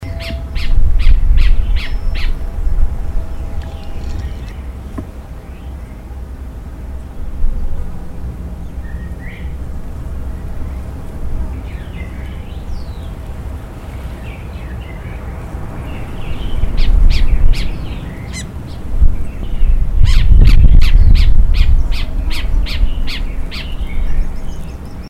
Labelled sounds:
Yellow Oriole (Icterus nigrogularis)
- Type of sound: song
- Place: Cabo de la Vela (Guajira), Colombia
- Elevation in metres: 0
- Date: 2005-07-25